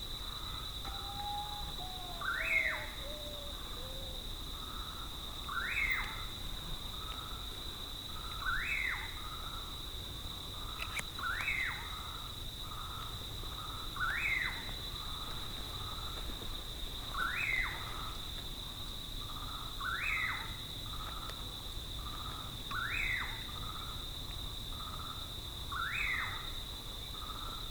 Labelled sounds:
Common Potoo (Nyctibius griseus)
- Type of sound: song
- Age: adult
- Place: Taquaral de Goiás, Taquaral de Goiás, Goiás, Brazil
- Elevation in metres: 750
- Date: 2023-07-20 6:08
- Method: in the hand